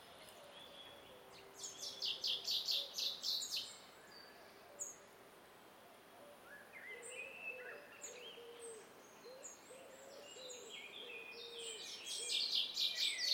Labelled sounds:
Common Chaffinch (Fringilla coelebs)
- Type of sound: aberrant, song
- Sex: male
- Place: Gmina Krosno Odrzańskie (near Kamień), krośnieński, lubuskie, Poland
- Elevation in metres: 80
- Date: 2019-06-09 07:30